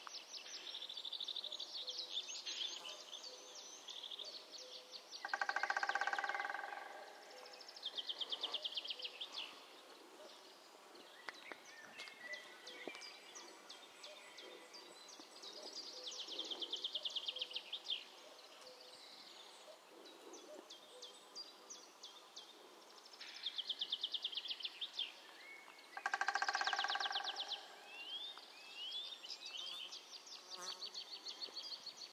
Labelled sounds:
White-backed Woodpecker (Dendrocopos leucotos)
- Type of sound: drumming